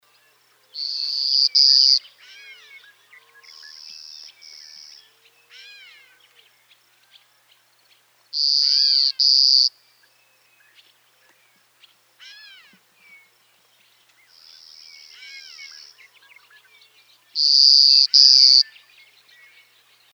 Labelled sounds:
Clay-colored Sparrow (Spizella pallida)
- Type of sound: song
- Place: Old Post No. 43 (near Fir Mountain), Division No. 3, Saskatchewan, Canada
- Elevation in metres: 850
- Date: 2014-06-08 06:59
- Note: 1st recording of individual No 3